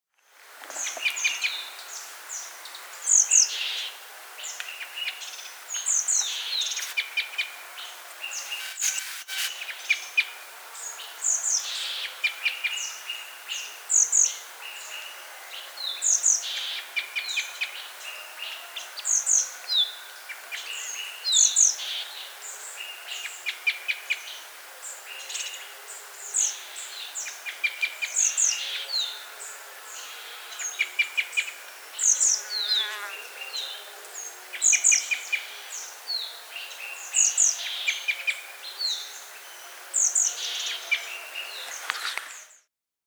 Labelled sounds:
Red Crossbill (Loxia curvirostra)
- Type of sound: call
- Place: San Jose del Pacifico, Oaxaca, Mexico
- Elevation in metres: 2600
- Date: 2018-12-16 10:30
- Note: Probably vocalizations in response to playback from a pair high (18-20m up) in a Mexican pine in pine-oak forest. Simultaneously recorded by Tom Johnson